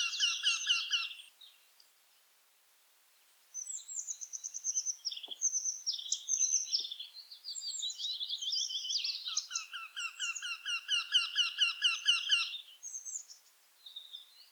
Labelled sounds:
Eurasian Wryneck (Jynx torquilla)